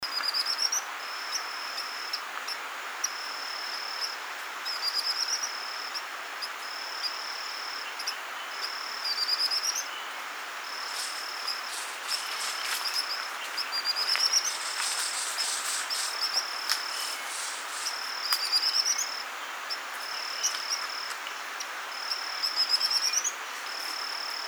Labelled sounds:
Short-tailed Parrotbill (Neosuthora davidiana)
- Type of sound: call
- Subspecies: davidiana
- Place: Shangrao, Jiangxi, China
- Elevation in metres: 70
- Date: 2014-05-14 08:44
- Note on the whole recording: Two birds building a nest in tall bamboo, calling nearby